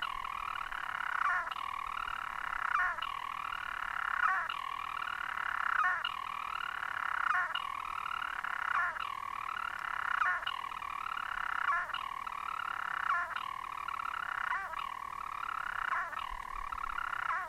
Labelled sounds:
European Storm Petrel (Hydrobates pelagicus)
- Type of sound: song